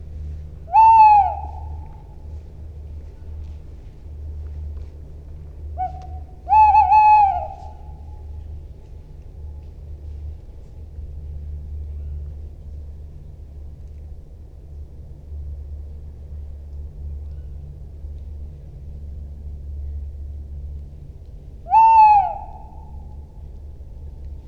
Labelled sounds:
Tawny Owl (Strix aluco)
- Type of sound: song
- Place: Grystaviken, Enköping, Uppsala län, Sweden
- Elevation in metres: 0
- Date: 2023-04-27 23:26